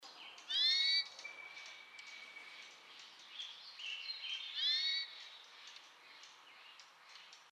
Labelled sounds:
Hermit Thrush (Catharus guttatus)
- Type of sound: call
- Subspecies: sequoiensis
- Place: Bridalveil Creek Campground, Yosemite National Park, California, United States
- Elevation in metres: 2100
- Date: 1995-07-05
- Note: nasal call